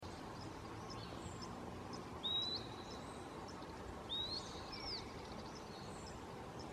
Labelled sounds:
Streak-throated Bush Tyrant (Myiotheretes striaticollis)
- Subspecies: striaticollis
- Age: adult
- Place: Road to Rumiloma, Pichincha, Ecuador
- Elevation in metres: 3300
- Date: 2016-11-15 09:15